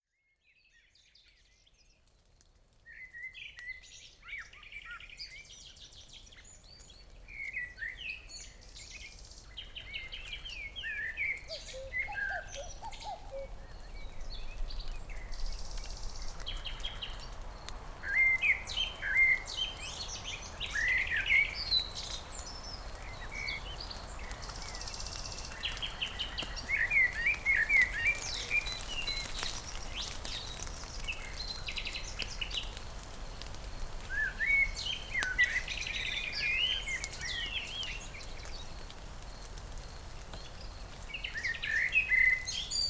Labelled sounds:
Common Blackbird (Turdus merula)
- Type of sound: call, song
- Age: adult
- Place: Panczarewo (near Kokalyane), Sofia, Sofia City Province, Bulgaria
- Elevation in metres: 700
- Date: 2021-05-13 21:00
- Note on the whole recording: Recorder: Zoom H4n Pro Editing: Audacity (sound normalized to -3dB)